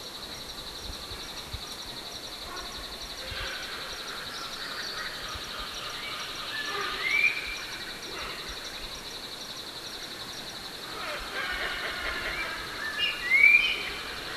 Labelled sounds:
Tanzanian Illadopsis (Illadopsis distans)